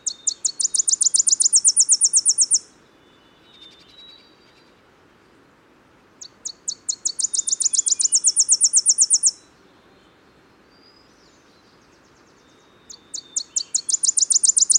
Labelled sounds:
Tennessee Warbler (Leiothlypis peregrina)
- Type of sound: song